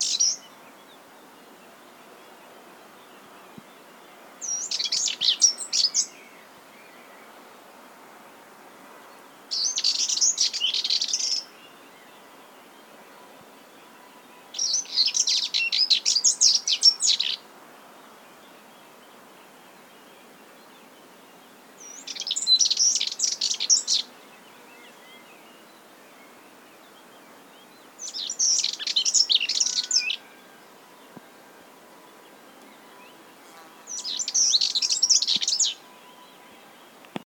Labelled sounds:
Moltoni's Warbler (Curruca subalpina)
- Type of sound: song